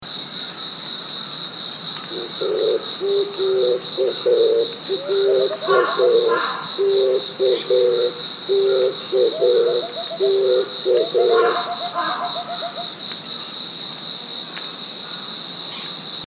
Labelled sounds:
Oriental Turtle Dove (Streptopelia orientalis)
- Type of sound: song
- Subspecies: stimpsoni
- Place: Yuwandake area, Amami Island, Japan
- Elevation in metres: 550
- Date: 2013-06-16 06:48